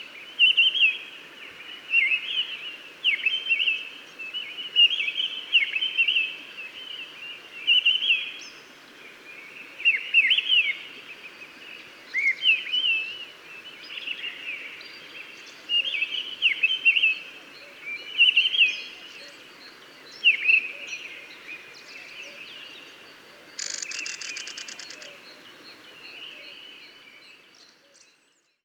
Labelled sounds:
Mistle Thrush (Turdus viscivorus)